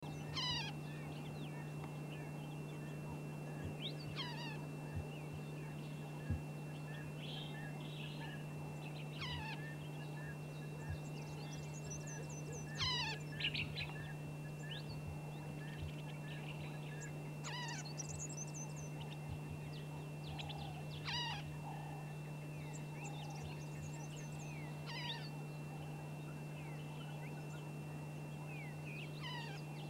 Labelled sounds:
Black Harrier (Circus maurus)
- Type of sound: flight call
- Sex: male
- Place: De Mond, South Africa
- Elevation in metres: 0
- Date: 2004-10-08 08:00
- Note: The call was given at the top of each rise in an undulating flight display